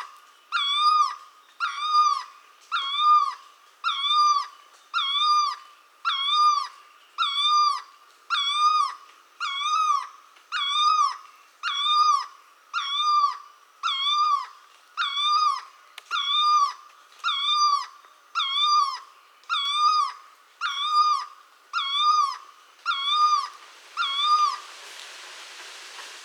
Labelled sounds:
Great Barbet (Psilopogon virens)
- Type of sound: song